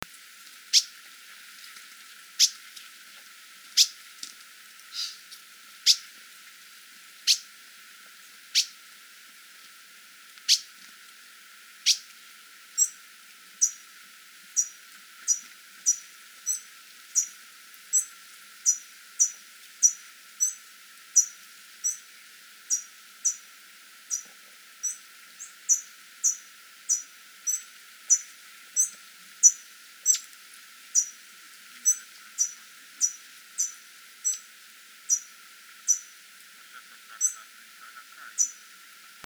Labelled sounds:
Grey-throated Warbling Finch (Microspingus cabanisi)
- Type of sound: call, song
- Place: Reserva, Paraná, Brazil
- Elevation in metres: 600
- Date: 2020-07-12 06:30